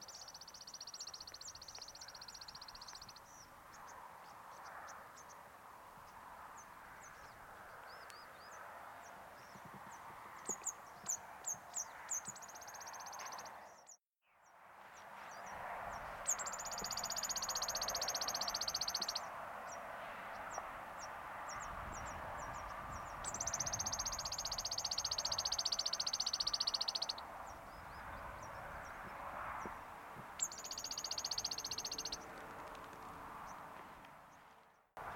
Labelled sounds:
Arabian Babbler (Argya squamiceps)